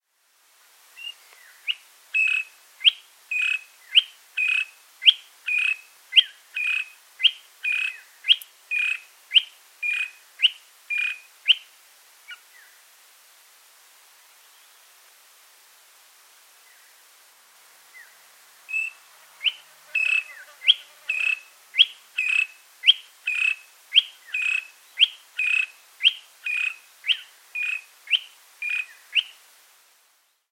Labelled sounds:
Greater Honeyguide (Indicator indicator)
- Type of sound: call
- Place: Shaw Park, Bathurst District, Eastern Cape, South Africa
- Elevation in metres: 70
- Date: 2018-08-03 10:48
- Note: Calling from within a tree canopy in valley bushveld. Interval between call sequences shortened slightly